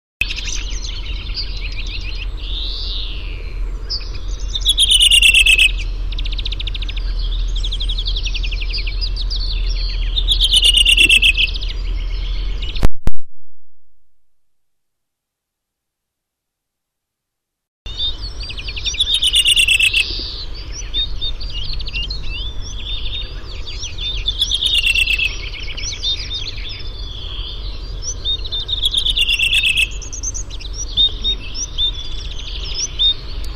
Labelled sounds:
Redwing (Turdus iliacus)
- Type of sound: song
- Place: Aas, Akershus, Norway
- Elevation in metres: 50
- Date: 2007-04-15